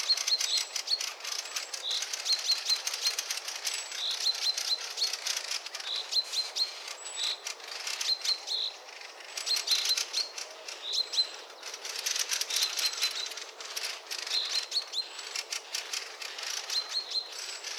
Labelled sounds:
Fieldfare (Turdus pilaris)
- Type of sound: alarm call